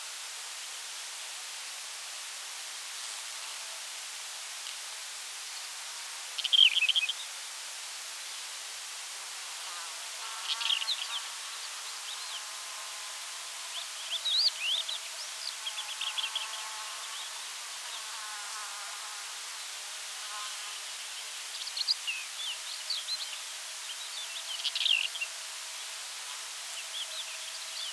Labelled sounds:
Western Black-eared Wheatear (Oenanthe hispanica)